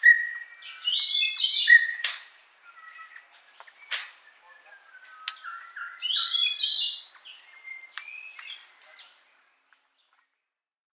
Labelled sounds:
Puff-backed Bulbul (Euptilotus eutilotus)
- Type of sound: song